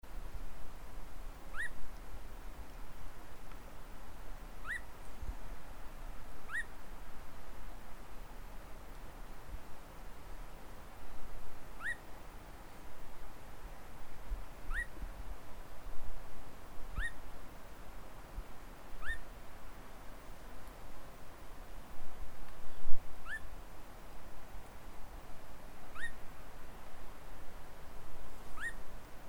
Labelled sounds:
Blackish Tapaculo (Scytalopus latrans)
- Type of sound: call
- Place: Serranía del Pinche, Argelia, Cauca, Colombia
- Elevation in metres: 2616
- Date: 2017-11-16 13:30